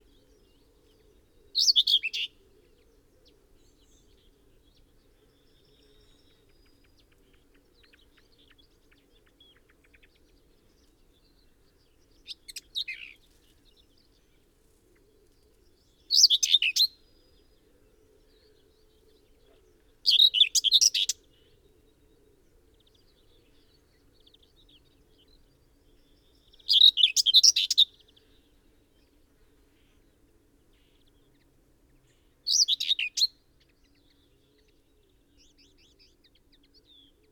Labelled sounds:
Common Whitethroat (Curruca communis)
- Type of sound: song
- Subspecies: communis
- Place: Ryedale District, (near Helperthorpe), North Yorkshire, England, United Kingdom
- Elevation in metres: 80
- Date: 2019-07-21 06:44